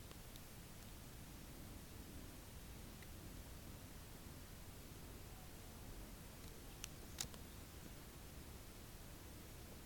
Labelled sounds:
Mountain Velvetbreast (Lafresnaya lafresnayi)
- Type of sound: buzz
- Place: Las Flores, José Gálvez, Celendín, Cajamarca, Peru
- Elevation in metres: 3046
- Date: 2019-06-30 07:45
- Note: Thesis: Diversity of avifauna of the Humid Montane Scrub of Las Flores, José Gálvez, Celendín, Cajamarca, Peru. Las Flores community, Humid Montane Scrub, Dry season, Clear, Seen, naturally vocalized